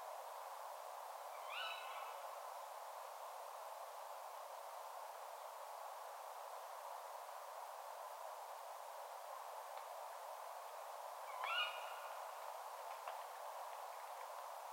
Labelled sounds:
Tawny Owl (Strix aluco)
- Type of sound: call